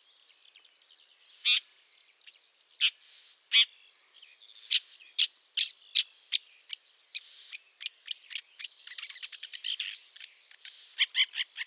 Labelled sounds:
Red-backed Shrike (Lanius collurio)